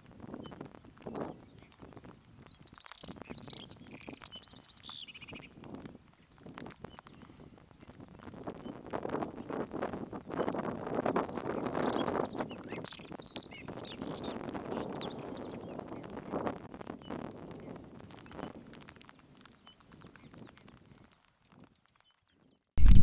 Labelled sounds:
White-throated Robin (Irania gutturalis)
- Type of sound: song